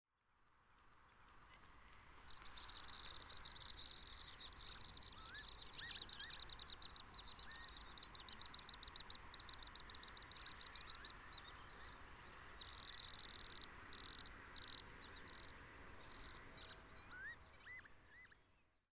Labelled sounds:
Temminck's Stint (Calidris temminckii)
- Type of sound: call, flight call
- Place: Pavia, Provincia di Pavia, Lombardia, Italy
- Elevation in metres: 80
- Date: 2015-05-05 19:30
- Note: 7 birds together